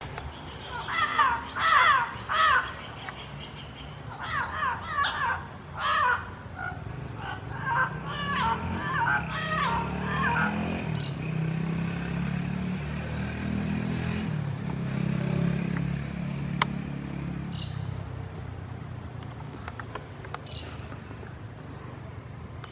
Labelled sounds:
Yellow-crowned Amazon (Amazona ochrocephala)
- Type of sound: call
- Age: adult
- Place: Villavicencio, Meta, Colombia
- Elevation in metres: 380
- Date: 2021-01-05 07:30